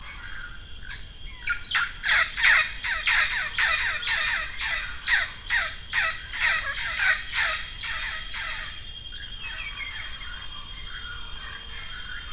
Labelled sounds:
Red-lored Amazon (Amazona autumnalis)
- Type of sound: call
- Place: Vega del Sol area, Oaxaca, Mexico
- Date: 2003-04-17 08:30
- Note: ID certainty 100%. (Archiv. tape 169 side A track 5 seq. B)